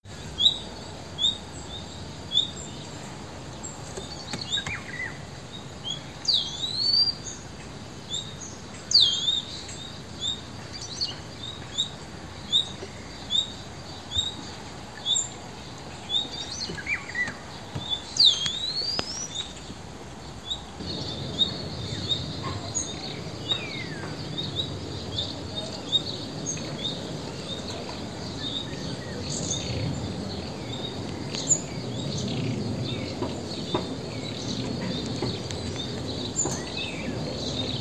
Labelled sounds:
Common Nightingale (Luscinia megarhynchos)
- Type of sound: call
- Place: Cuenca Alta del Manzanares (near Soto del Real), Madrid, Comunidad de Madrid, Spain
- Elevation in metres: 950
- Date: 2020-05-29 12:24